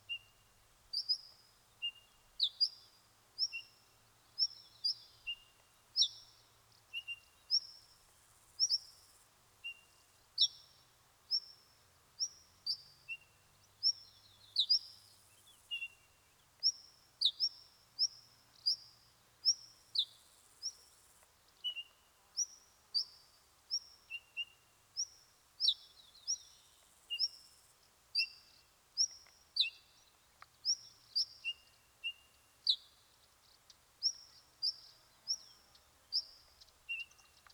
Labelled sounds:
Ortolan Bunting (Emberiza hortulana)
- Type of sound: call